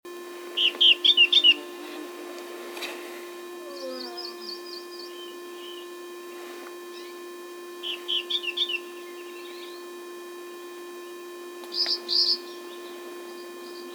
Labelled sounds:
Firethroat (Calliope pectardens)
- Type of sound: call, song
- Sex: male
- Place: Wolong-Balangshan Rd, bends below tunnel, Sichuan, China
- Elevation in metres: 3100
- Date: 2012-06-02 14:45
- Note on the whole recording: Recording is spoilt by some kind of interference, but sonogram clear